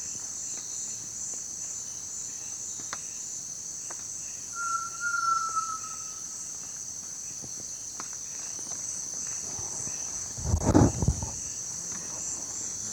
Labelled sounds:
Ochre-striped Antpitta (Grallaria dignissima)
- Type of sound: song